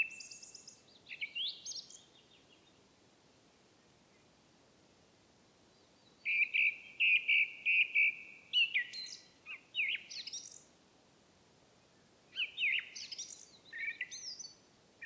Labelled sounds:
Song Thrush (Turdus philomelos)
- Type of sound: song